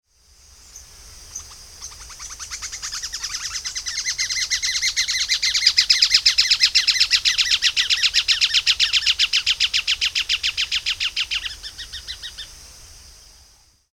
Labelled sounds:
Rufous-fronted Thornbird (Phacellodomus rufifrons)
- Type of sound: duet, song
- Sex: female, male
- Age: adult
- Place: Queimados, Rio de Janeiro, Brazil
- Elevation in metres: 60
- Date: 2020-08-27 09:22
- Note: 2 birds singing